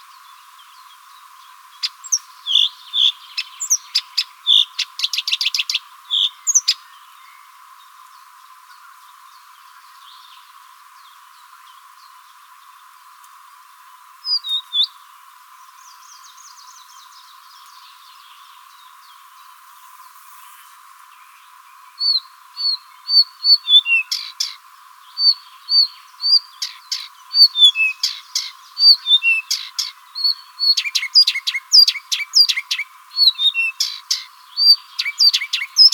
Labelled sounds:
Blyth's Reed Warbler (Acrocephalus dumetorum)
- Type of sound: song